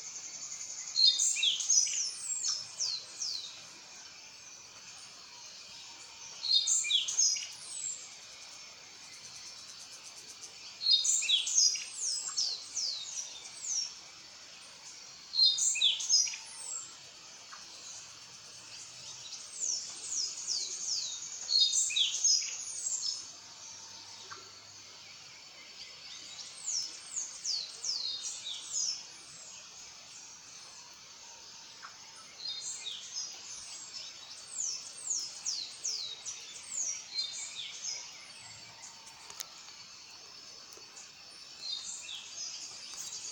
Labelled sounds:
Orange-billed Nightingale-Thrush (Catharus aurantiirostris)
- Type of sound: song